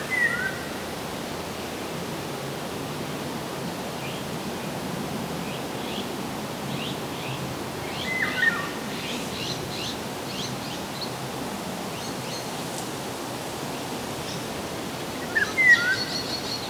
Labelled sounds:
Eurasian Golden Oriole (Oriolus oriolus)
- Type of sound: song
- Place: Conceição de Tavira, Tavira, Faro, Portugal
- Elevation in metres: 40
- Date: 2019-05-10 17:11